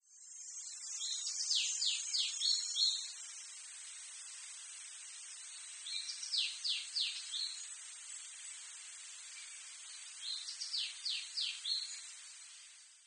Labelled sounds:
Striped Pipit (Anthus lineiventris)
- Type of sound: song
- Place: Chiweta, Rumphi, Northern Region, Malawi
- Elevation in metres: 800
- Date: 2009-01-09
- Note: Fairly poor (and old) recording, but species not well represented in the collection. Singing on a tree-covered slope